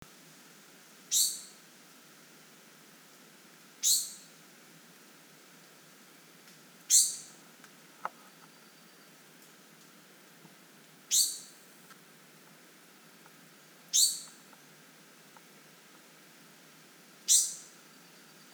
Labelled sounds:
Black-cheeked Gnateater (Conopophaga melanops)
- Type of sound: call
- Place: São Miguel Arcanjo, São Paulo, Brazil
- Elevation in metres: 800
- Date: 2020-06-16 06:30
- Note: FCF 2833